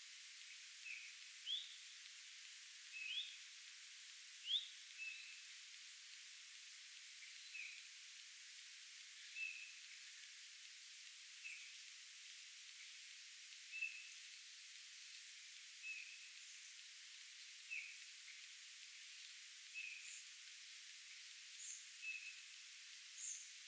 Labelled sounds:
Eurasian Bullfinch (Pyrrhula pyrrhula)
- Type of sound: call